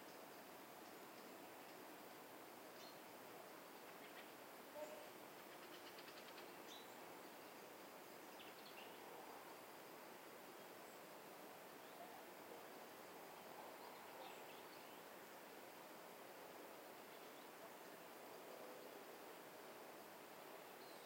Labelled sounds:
Fieldfare (Turdus pilaris)